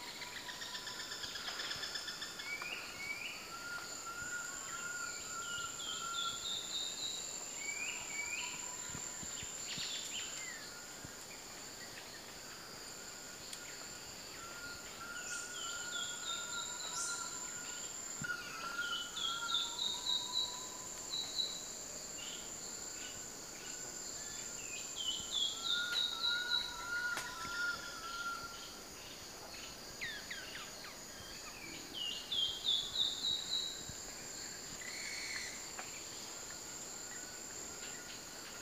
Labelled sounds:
Long-winged Antwren (Myrmotherula longipennis)
- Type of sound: song